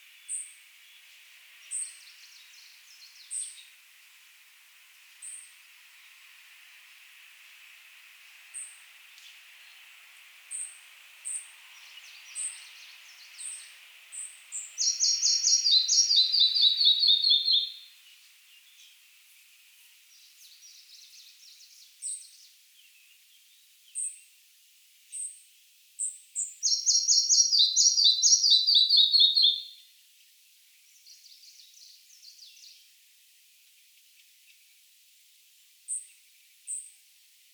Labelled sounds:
Red-breasted Flycatcher (Ficedula parva)
- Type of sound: song